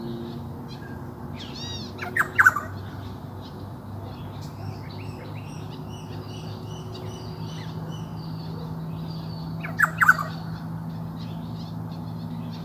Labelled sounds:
Green Oriole (Oriolus flavocinctus)
- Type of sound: call
- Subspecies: flavocinctus
- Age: adult
- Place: Charles Darwin University, Darwin Municipality, Northern Territory, Australia
- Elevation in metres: 10
- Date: 2021-04-16 08:09